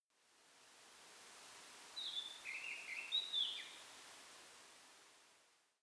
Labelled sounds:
Eurasian Blackcap (Sylvia atricapilla)
- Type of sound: Nocturnal flight call, flight call
- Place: Tarnos, Landes, Nouvelle-Aquitaine, France
- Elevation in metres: 40
- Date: 2019-04-17 05:15
- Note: Filters use : high pass filter : 2000 kHz - 12 dB, amplify : 15dB, fade in, fade out